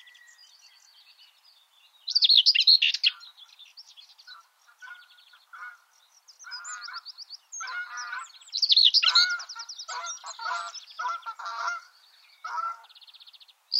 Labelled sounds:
Common Whitethroat (Curruca communis)
- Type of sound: song